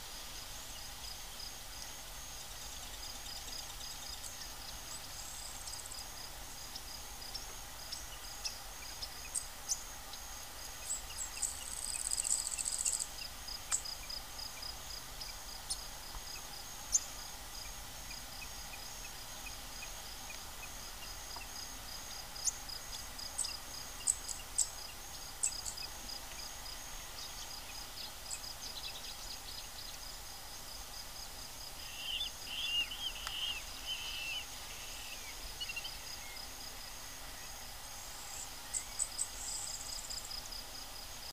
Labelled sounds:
Yellow-crowned Bishop (Euplectes afer)